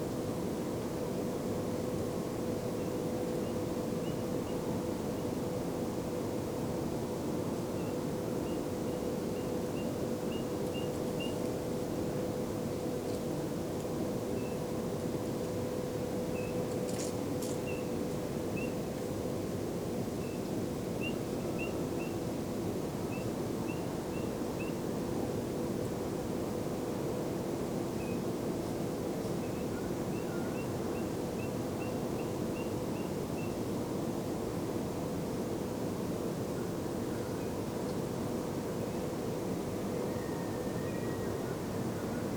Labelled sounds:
Eurasian Dotterel (Charadrius morinellus)
- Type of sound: nocturnal flight call
- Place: Moeskroen, Henegouwen, Waals Gewest, Belgium
- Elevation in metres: 30
- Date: 2020-04-27 01:07